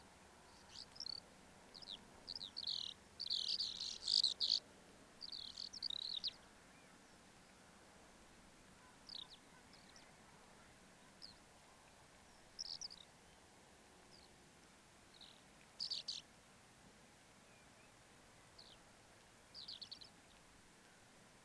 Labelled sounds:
Eurasian Skylark (Alauda arvensis)
- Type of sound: call, imitation, song, mimicry/imitation
- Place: Little Solsbury Hill, Bath and North East Somerset, England, United Kingdom
- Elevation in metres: 180
- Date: 2020-04-04 06:58